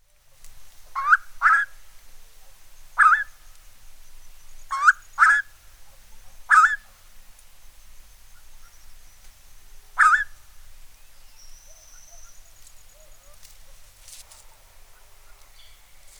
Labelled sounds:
Plain-tailed Nighthawk (Nyctiprogne vielliardi)
- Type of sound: song
- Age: adult
- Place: Januária, Minas Gerais, Brazil
- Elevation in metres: 460
- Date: 2020-08-24 18:02